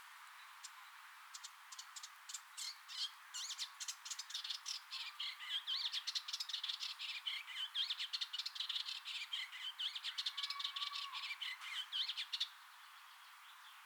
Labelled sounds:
Eastern Olivaceous Warbler (Iduna pallida)
- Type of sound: song
- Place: Hel, Powiat pucki, Pomorskie, Poland
- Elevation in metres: 2
- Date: 2019-06-18 18:30